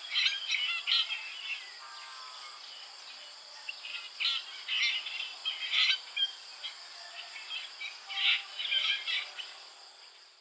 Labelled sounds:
Black Drongo (Dicrurus macrocercus)